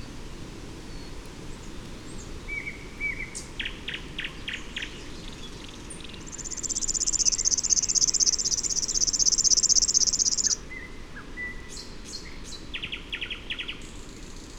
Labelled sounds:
River Warbler (Locustella fluviatilis)
- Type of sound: song